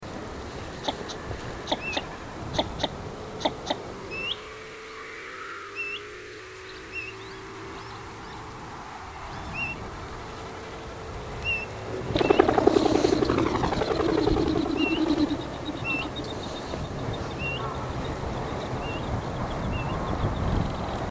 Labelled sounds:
Northern Shoveler (Spatula clypeata)
- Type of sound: call
- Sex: male
- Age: adult
- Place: Den Ilp, Landsmeer, North Holland, Netherlands
- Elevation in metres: 0
- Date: 2023-04-20 21:50